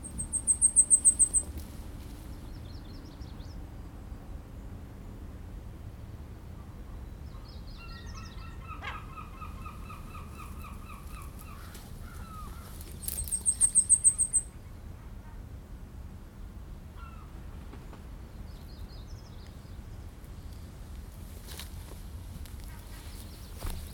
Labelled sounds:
Blackpoll Warbler (Setophaga striata)
- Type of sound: song